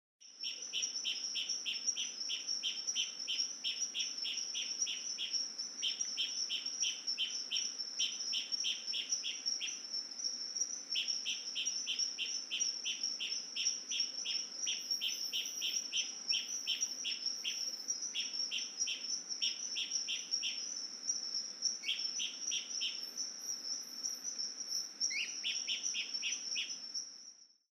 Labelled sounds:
Fuscous Flycatcher (Cnemotriccus fuscatus)
- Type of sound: song
- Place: Bertioga, Bertioga, São Paulo, Brazil
- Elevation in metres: 10
- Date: 2015-02-07 15:23